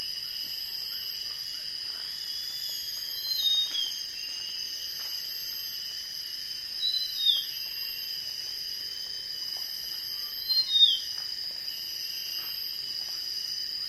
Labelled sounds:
Grey-chested Jungle Flycatcher (Cyornis umbratilis)
- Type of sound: song
- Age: adult
- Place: Way Kambas NP, Lampung, Sumatra, Indonesia
- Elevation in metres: 30
- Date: 2016-04-12 09:00